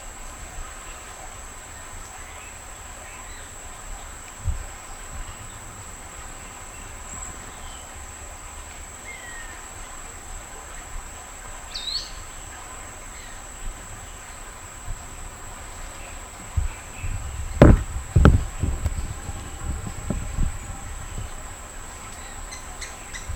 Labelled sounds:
Forest Elaenia (Myiopagis gaimardii)